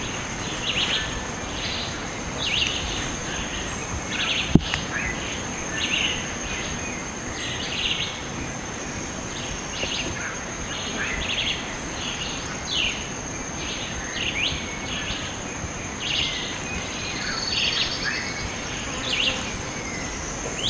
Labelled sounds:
Chivi Vireo (Vireo chivi)
- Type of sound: song
- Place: PP Urugua-i, Misiones, Argentina
- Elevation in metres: 320
- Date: 2018-11-29 17:00